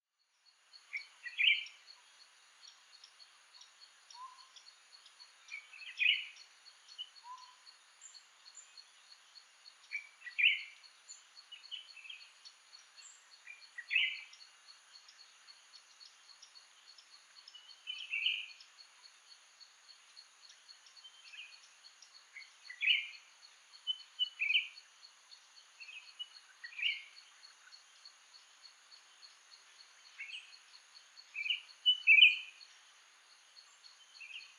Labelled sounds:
Black-crested Bulbul (Rubigula flaviventris)
- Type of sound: song
- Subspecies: aurata
- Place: Nakai (Nam Theun 2 surge shaft road), Khammouane, Laos
- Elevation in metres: 550
- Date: 2021-07-13 07:00